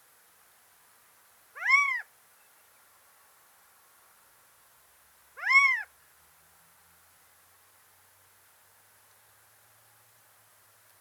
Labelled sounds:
Gambel's Quail (Callipepla gambelii)
- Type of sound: song